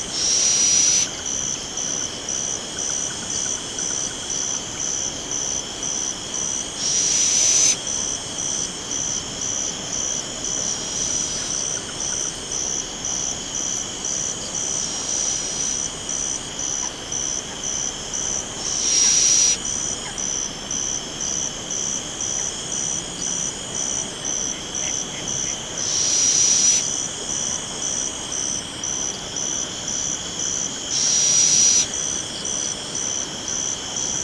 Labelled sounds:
Little Owl (Athene noctua)
- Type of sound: begging call